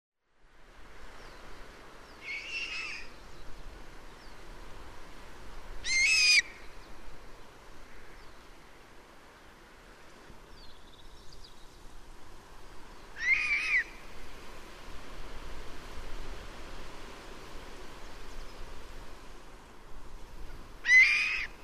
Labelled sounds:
Bonelli's Eagle (Aquila fasciata)
- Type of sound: song
- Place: Dhofar, Tawi Atayr, Oman
- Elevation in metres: 600
- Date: 2023-01-26 09:00